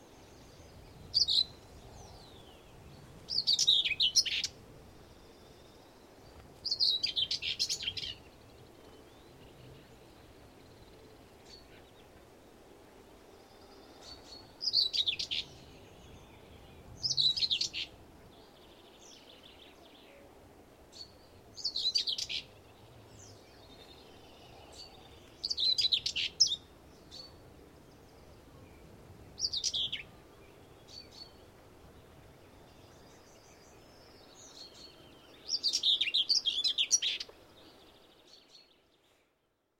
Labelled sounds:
Common Whitethroat (Curruca communis)
- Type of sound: song
- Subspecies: communis
- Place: Mścichy, Gmina Radziłów, grajewski, podlaskie, Poland
- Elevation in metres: 100
- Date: 2019-05-06 07:30